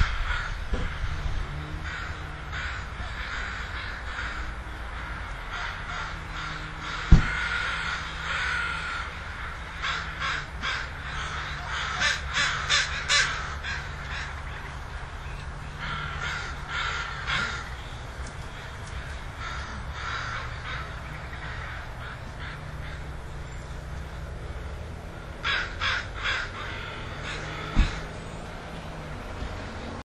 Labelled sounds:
American Crow (Corvus brachyrhynchos)
- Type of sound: call